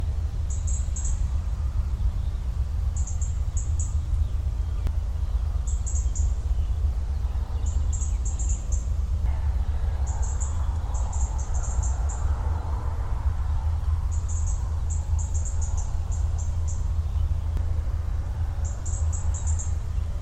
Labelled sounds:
European Robin (Erithacus rubecula)
- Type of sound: call
- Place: Pléhédel, Côtes-d'Armor, Bretagne, France
- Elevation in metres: 90
- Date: 2020-06-04 15:30
- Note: tik call